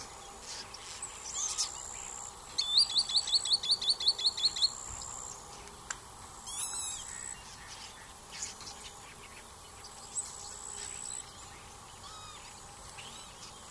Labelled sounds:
Green Sandpiper (Tringa ochropus)
- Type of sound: call